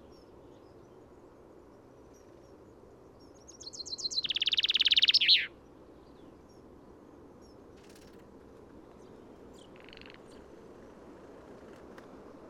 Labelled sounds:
Common Chaffinch (Fringilla coelebs)